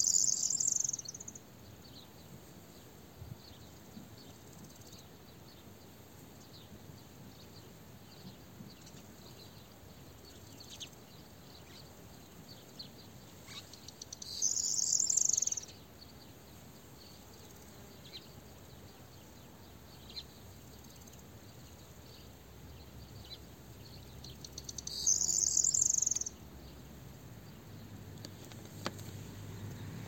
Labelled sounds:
Corn Bunting (Emberiza calandra)
- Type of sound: song